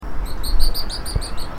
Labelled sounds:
Tropical Kingbird (Tyrannus melancholicus)
- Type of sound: song
- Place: Minatitlan, refineria de SAnta Alejandrina, Veracruz, Mexico
- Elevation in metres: 40
- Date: 2013-03-12 09:30